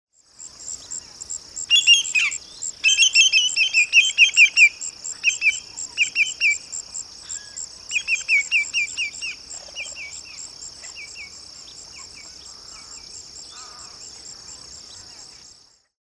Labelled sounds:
Greater Yellowlegs (Tringa melanoleuca)
- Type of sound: call, flight call
- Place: River Lakes Conservation Area near Viera, Brevard Co, Florida, United States
- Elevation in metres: 0
- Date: 2016-11-29 07:40
- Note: along river, flight after first call